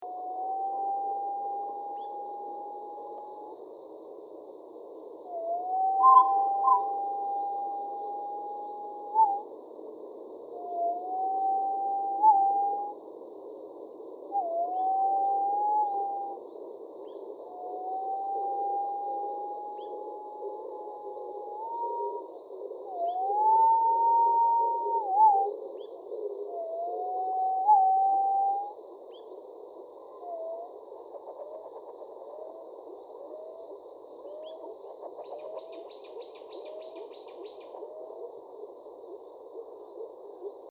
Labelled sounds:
Taiwan Green Pigeon (Treron formosae)
- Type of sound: song
- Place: Ishigaki-jima, central region, Japan
- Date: 2015-05-26 12:30